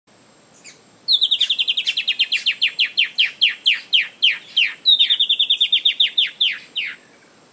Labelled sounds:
White-bellied Antbird (Myrmeciza longipes)
- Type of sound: song
- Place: Cartagena Botanical Gardens, Turbaco, Bolívar, Colombia
- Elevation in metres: 120
- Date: 2018-03-09 08:00